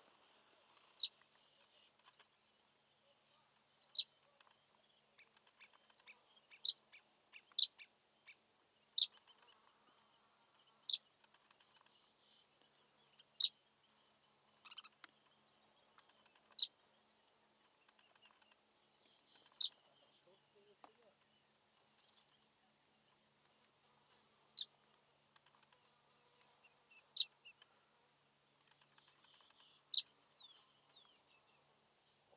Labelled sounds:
Snow Bunting (Plectrophenax nivalis)